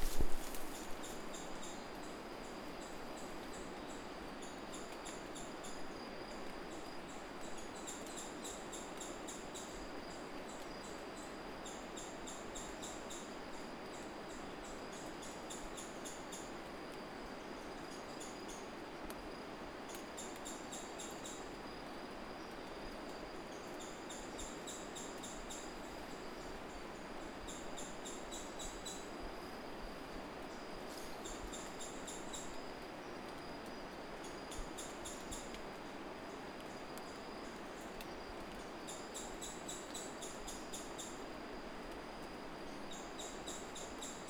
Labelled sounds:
Streak-capped Treehunter (Thripadectes virgaticeps)
- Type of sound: call, song
- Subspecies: virgaticeps
- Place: Finca Verkade, cerca de Tandayapa, Pichincha prov., Ecuador
- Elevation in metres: 1600
- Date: 2016-11-30 07:00
- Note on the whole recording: Two birds in dense bush thickets inside old shade coffee crop. Subspecies assigned by distribution